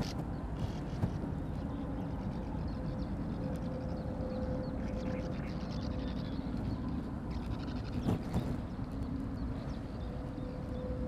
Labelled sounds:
Sand Martin (Riparia riparia)
- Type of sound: flight call
- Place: Mykolaiv, Mykolaivs'kyi district, Lviv Oblast, Ukraine
- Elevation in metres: 280
- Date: 2023-06-13 16:00